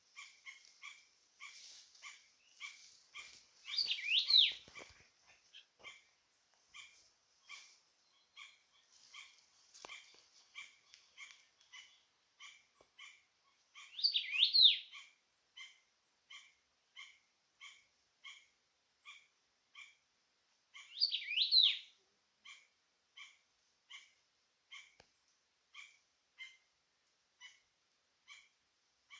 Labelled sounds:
Puerto Rican Vireo (Vireo latimeri)
- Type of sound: song
- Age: adult
- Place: Maricao, Maricao, Maricao, Puerto Rico
- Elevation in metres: 700
- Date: 2022-07-02 08:20
- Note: Recorded on my Samsung Galaxy S9 using RecForge II. High pass filter ran and amplified. Cut from this longer track of Puerto Rican Woodpecker XC737109